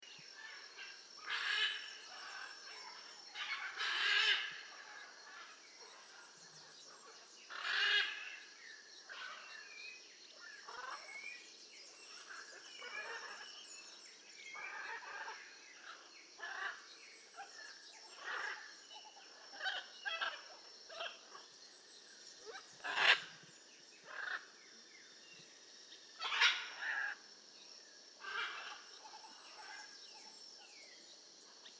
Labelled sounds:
Blue-and-yellow Macaw (Ara ararauna)
- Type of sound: call
- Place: Barba Azul Nature Reserve, Beni, Bolivia
- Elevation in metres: 150
- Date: 2021-11-18 05:38